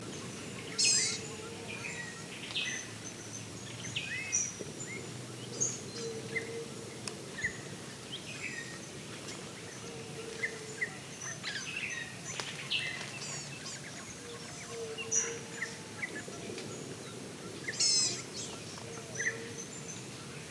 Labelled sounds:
Blue-grey Gnatcatcher (Polioptila caerulea)
- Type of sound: call
- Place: Playa de Oro Road, Colima 0 -, Mexico
- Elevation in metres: 160
- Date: 2002-03-28 08:30